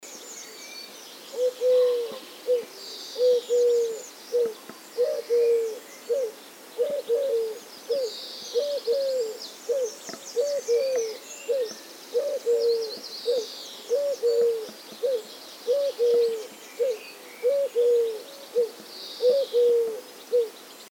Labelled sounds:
Eurasian Collared Dove (Streptopelia decaocto)
- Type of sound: song
- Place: Stiffkey, Norfolk, England, United Kingdom
- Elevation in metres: 10
- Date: 2018-05-12 05:00